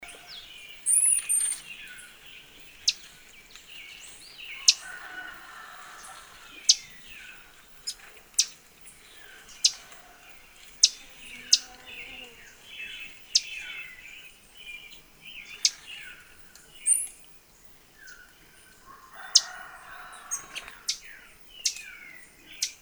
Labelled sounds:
Paradise Tanager (Tangara chilensis)
- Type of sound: call
- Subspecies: chilensis
- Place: Wildsumaco, 5km NW Guagua Sumaco, Napo, Ecuador
- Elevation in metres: 1450
- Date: 2011-02-09 15:10
- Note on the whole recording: From a group on the forest edge